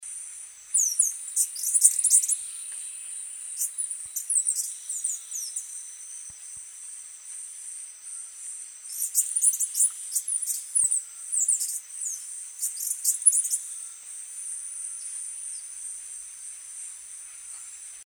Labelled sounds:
Band-tailed Barbthroat (Threnetes ruckeri)
- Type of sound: song
- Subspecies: ruckeri
- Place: Bahia Solano - El Valle road, Colombia
- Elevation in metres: 60
- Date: 2014-03-09